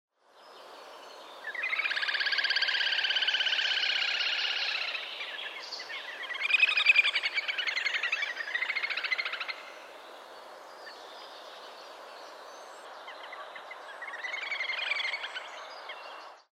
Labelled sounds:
Little Grebe (Tachybaptus ruficollis)
- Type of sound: call
- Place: Tessenderlo, Limburg, Vlaanderen, Belgium
- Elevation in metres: 40
- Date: 2018-03-14 12:00